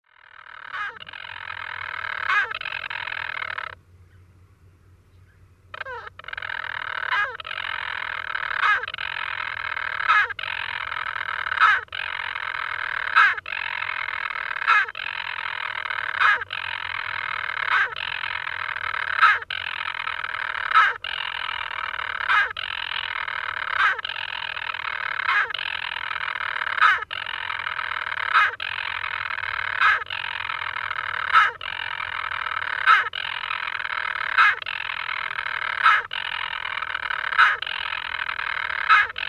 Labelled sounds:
European Storm Petrel (Hydrobates pelagicus)
- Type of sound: song
- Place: Nólsoy, Streymoy, Denmark
- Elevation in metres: 150
- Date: 2014-07-01 02:30
- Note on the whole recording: No modification